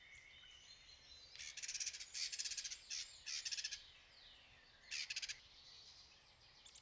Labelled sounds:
Common Starling (Sturnus vulgaris)
- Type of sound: call
- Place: Arrondissement de Montbard (near Montigny-sur-Armançon), Côte-d'Or, Bourgogne-Franche-Comté, France
- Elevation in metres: 340
- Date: 2023-04-16 07:45
- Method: in the hand